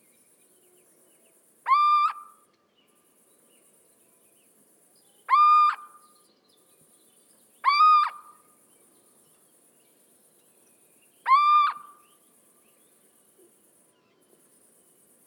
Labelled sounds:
Little Owl (Athene noctua)
- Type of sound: song